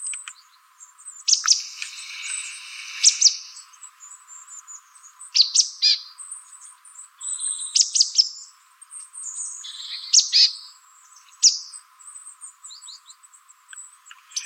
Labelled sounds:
Marsh Tit (Poecile palustris)
- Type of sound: alarm call